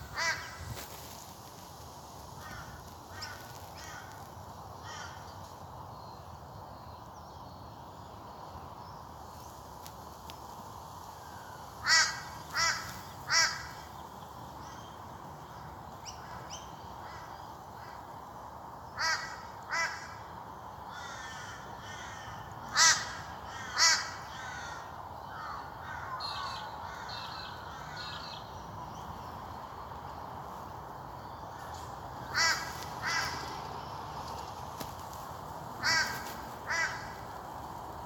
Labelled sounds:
Torresian Crow (Corvus orru)
- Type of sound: call